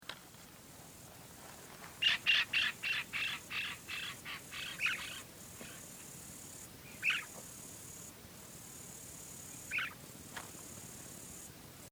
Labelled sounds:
Princess Parrot (Polytelis alexandrae)
- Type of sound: call
- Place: Neale Junction Nature Reserve, Australia
- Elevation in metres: 400
- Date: 2012-01-27 17:30
- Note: female taking flight, white another individual (male?) calls from tree